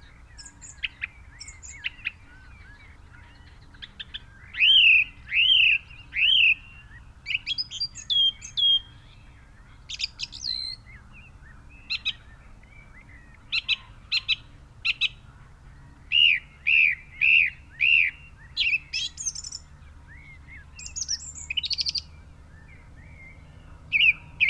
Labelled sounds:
Song Thrush (Turdus philomelos)
- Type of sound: song